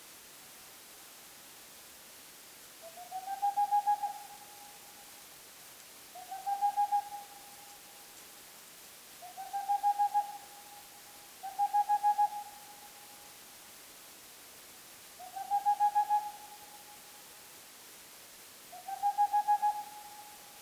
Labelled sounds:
Boreal Owl (Aegolius funereus)
- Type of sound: song